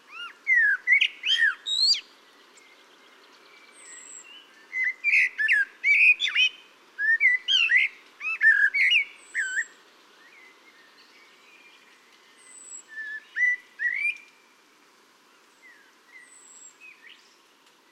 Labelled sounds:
Common Blackbird (Turdus merula)
- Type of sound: song